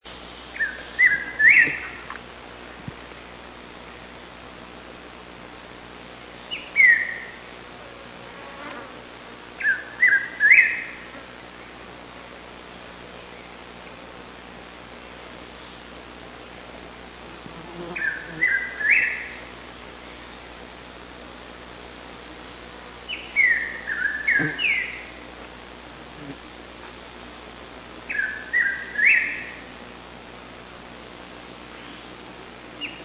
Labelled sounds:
Black-throated Grosbeak (Saltator fuliginosus)
- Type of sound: song
- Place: Engenho Cachoeira Linda, Barreiros, Pernambuco, Brazil
- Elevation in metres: 80
- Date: 2006-01-29 07:00
- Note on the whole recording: Interior of humid forest